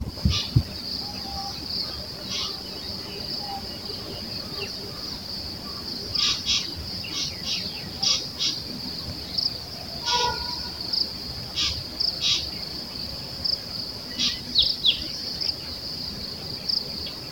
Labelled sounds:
Ashy Drongo (Dicrurus leucophaeus)
- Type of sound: call, song
- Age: adult
- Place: Chauma Farah, Mathura, Uttar Pradesh, India
- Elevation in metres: 170
- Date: 2021-10-23 06:30